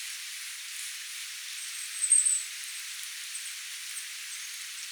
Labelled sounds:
Golden-crowned Kinglet (Regulus satrapa)
- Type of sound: call
- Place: Grey Rock Trail, Larimer County, Colorado, United States
- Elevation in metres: 1800
- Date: 2018-01-22 10:50
- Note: Recording high-pass filtered and amplified 2x